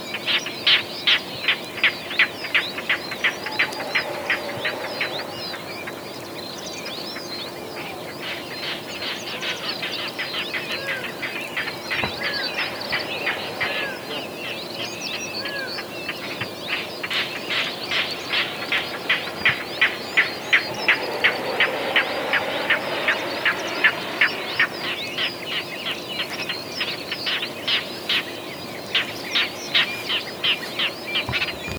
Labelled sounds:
Wood Snipe (Gallinago nemoricola)